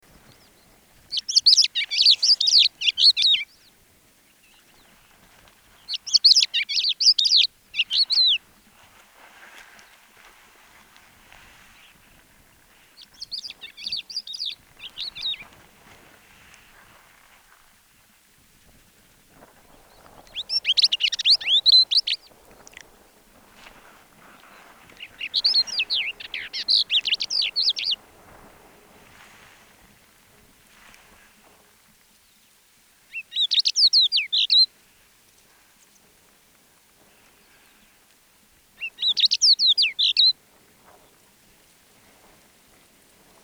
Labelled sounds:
Thekla's Lark (Galerida theklae)
- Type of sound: song
- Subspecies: huei
- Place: Sanetti Plateau, Ethiopia
- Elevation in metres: 4000
- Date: 2014-12-31 08:05
- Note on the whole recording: natural vocalization; complex songs during a flight display from a bird over brushy, rocky grasslands just above treeline